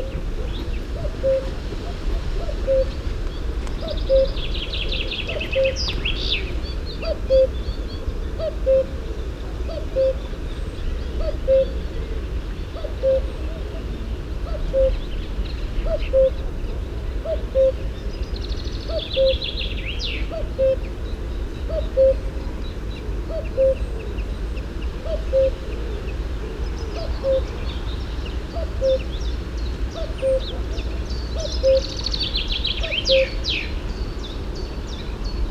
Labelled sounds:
Common Cuckoo (Cuculus canorus)
- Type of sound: song